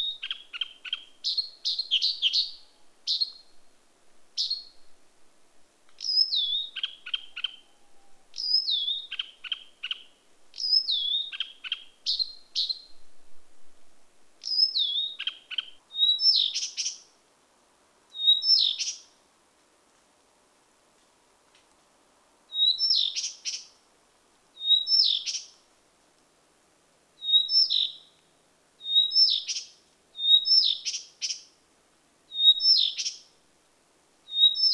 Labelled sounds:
Blyth's Reed Warbler (Acrocephalus dumetorum)